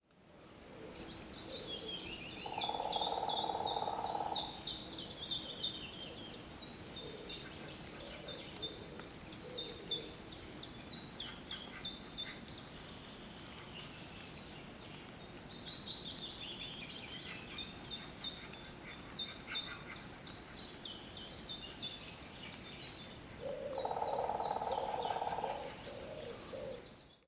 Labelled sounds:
Grey-headed Woodpecker (Picus canus)
- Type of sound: begging call, drumming
- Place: Vindeln, Vindeln Municipality, Västerbottens län, Sweden
- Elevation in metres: 170
- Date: 2020-06-29 09:00
- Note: Nestlings calling from big aspen tree located in forest-cleacut edge. Nest hole located c. 10 m above ground